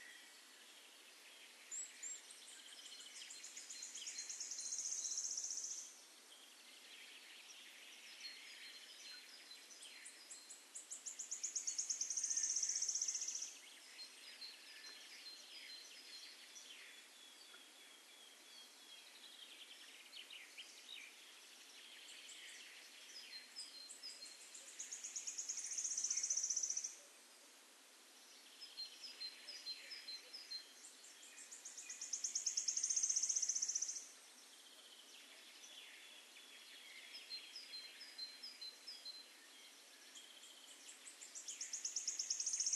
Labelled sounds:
Greater Spotted Eagle (Clanga clanga)
- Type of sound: call